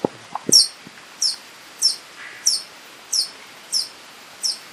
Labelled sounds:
Scale-throated Hermit (Phaethornis eurynome)
- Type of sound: flight call, song
- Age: adult
- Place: Resende, Rio de Janeiro, Brazil
- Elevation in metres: 800
- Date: 2021-09-23 11:17